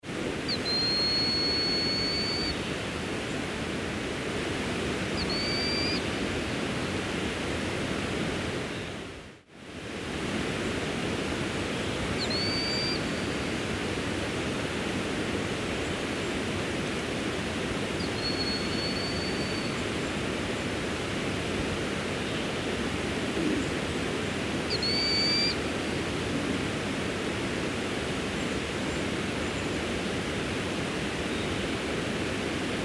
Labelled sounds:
Broad-winged Hawk (Buteo platypterus)
- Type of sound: call
- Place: Zamora-Chinchipe: Reserva Tapichalaca, near Q. Cristopher Parson, Ecuador
- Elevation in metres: 2100
- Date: 2004-02-03 16:40
- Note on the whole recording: 2 perched birds. Clearing in humid forest